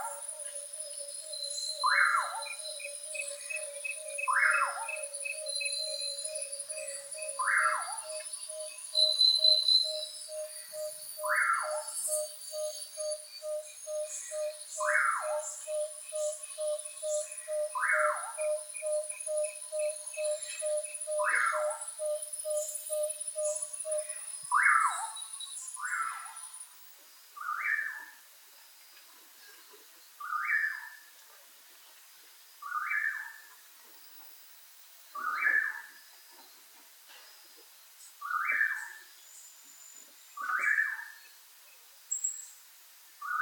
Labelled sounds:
Pauraque (Nyctidromus albicollis)
- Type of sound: song